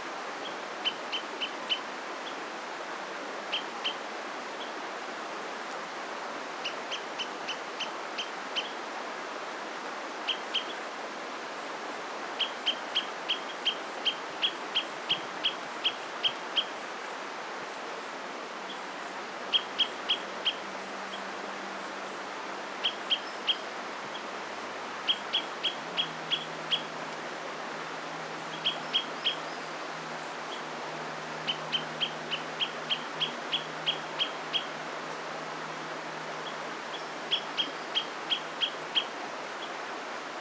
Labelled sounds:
Smoke-colored Pewee (Contopus fumigatus)
- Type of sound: call